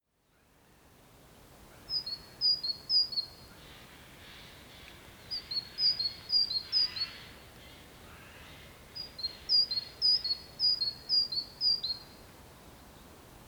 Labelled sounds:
Great Tit (Parus major)
- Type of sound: song
- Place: Naturpark Stromberg-Heuchelberg, Baden-Württemberg, Germany
- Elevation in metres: 300
- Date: 2017-02-04 12:35